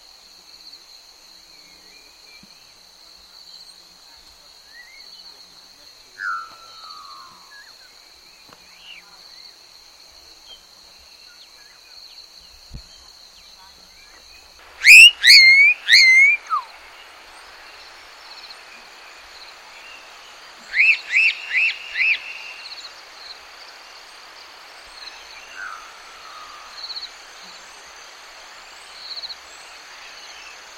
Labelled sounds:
Piping Crow (Corvus typicus)